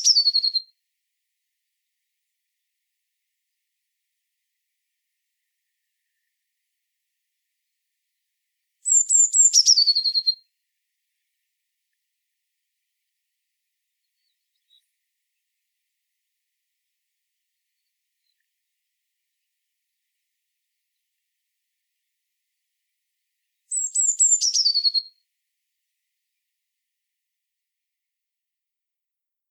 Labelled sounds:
Eurasian Blue Tit (Cyanistes caeruleus)
- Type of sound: song